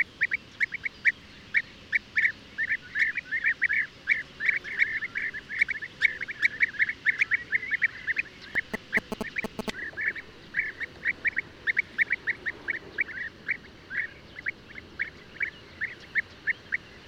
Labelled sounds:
European Bee-eater (Merops apiaster)
- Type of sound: song